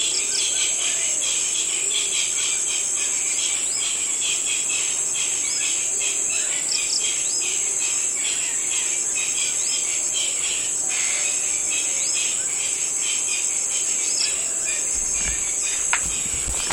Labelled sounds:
Barred Rail (Hypotaenidia torquata)
- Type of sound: call
- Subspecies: celebensis
- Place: Bogani Nani Wartabone National Park, Sulawesi, Indonesia
- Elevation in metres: 360
- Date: 2013-09-23 16:30